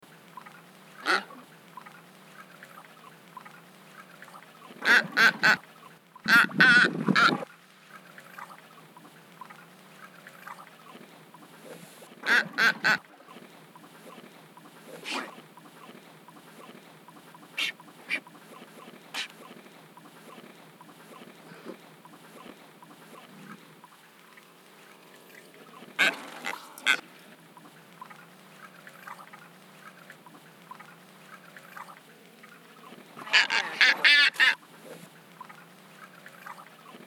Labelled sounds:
Brown Booby (Sula leucogaster)
- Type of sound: breathing sound before diving, call, flight call
- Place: Peruíbe, Brazil
- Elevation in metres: 0
- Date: 2014-08-24 11:30